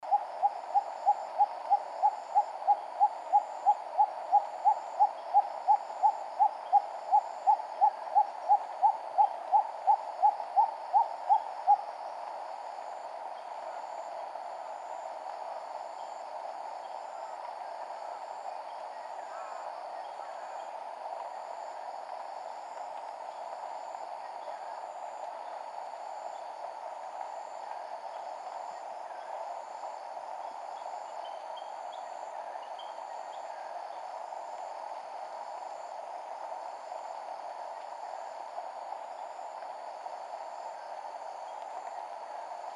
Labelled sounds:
Little Cuckoo-Dove (Macropygia ruficeps)
- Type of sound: song
- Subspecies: simalurensis
- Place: Teupah Selatan, Kabupaten Simeulue, Aceh, Indonesia
- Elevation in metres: 60
- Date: 2019-09-01 06:49